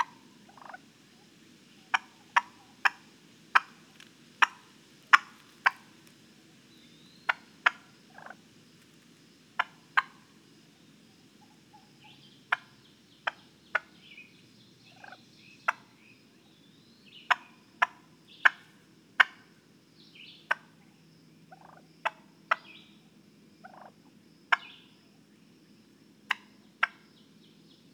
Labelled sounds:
Wild Turkey (Meleagris gallopavo)
- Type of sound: call